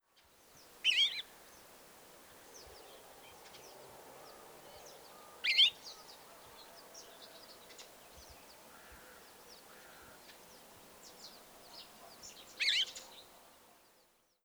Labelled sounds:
Rock Sparrow (Petronia petronia)
- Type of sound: call
- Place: Tierra de Campos (near Fuentes de Nava), Palencia, Castile and León, Spain
- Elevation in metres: 750
- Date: 2023-09-17 8:45